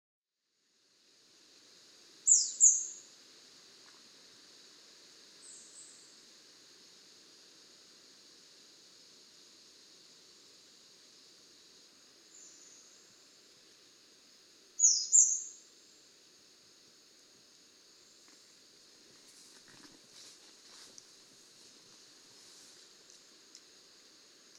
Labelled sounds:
White-throated Manakin (Corapipo gutturalis)